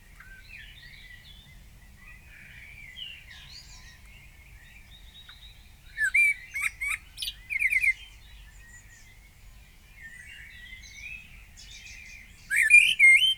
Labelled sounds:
Common Blackbird (Turdus merula)
- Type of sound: song